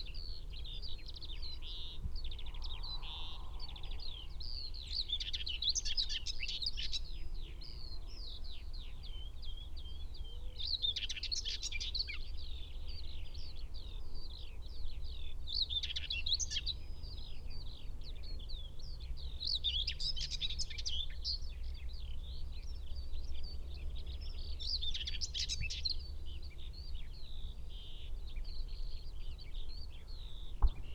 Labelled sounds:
Common Whitethroat (Curruca communis)
- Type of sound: song